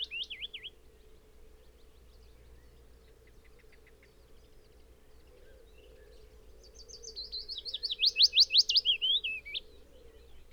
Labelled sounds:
Willow Warbler (Phylloscopus trochilus)
- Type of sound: song